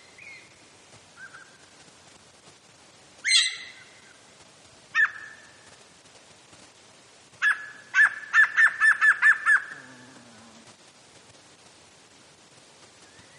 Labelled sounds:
Canada Jay (Perisoreus canadensis)
- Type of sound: call